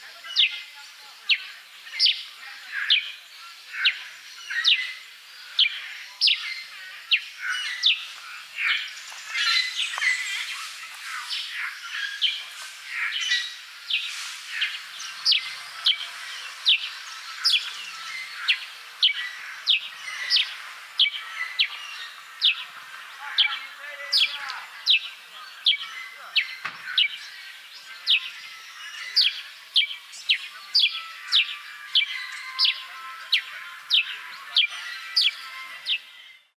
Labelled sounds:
Northern Grey-headed Sparrow (Passer griseus)
- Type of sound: song